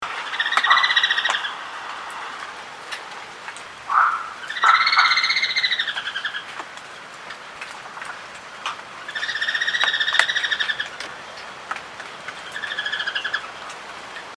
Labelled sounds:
White-throated Barbtail (Premnoplex tatei)
- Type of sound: song
- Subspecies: pariae
- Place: Cerro Humo, Sucre, Venezuela
- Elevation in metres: 950
- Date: 2009-03-13